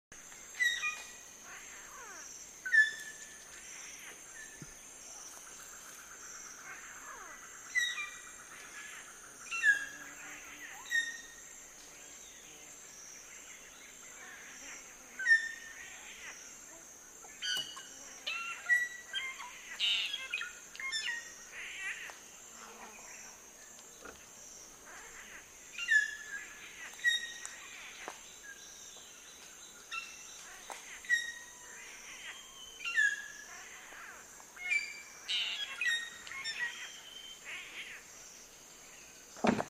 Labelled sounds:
Splendid Starling (Lamprotornis splendidus)
- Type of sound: song
- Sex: male
- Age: adult
- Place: Quitende, Quitexe, Uíge Province, Angola
- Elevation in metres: 650
- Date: 2019-09-27 15:00
- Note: unaltered recording in selectively logged primary rainforest, canopy